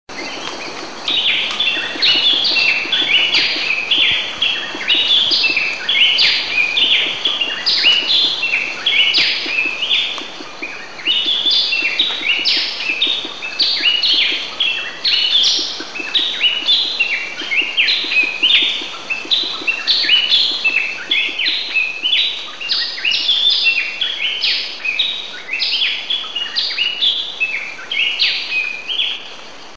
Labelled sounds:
Variable Limestone Babbler (Gypsophila crispifrons)
- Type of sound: song
- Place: Khao Laem National Park, Tambon Chalae, Amphoe Thong Pha Phum, Chang Wat Kanchanaburi, Thailand
- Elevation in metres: 340
- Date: 1987-08-30 09:00
- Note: Single bird moving across boulder slope, and in lower branches of trees. After rain. Semi evergreen forest on limestone karst. This recording was originally available on Jelle Scharringa's DVD compilation, Birds of Tropical Asia. The site was formerly known as Bung Kroeng Kavia Non-Hunting Area, near Phu Tho waterfall. It now lies inside the Khao Laem National Park